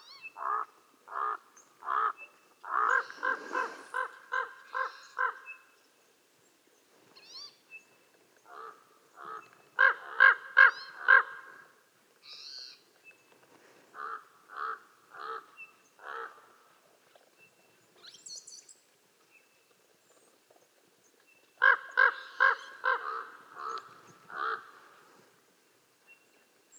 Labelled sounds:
Northern Raven (Corvus corax)
- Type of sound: call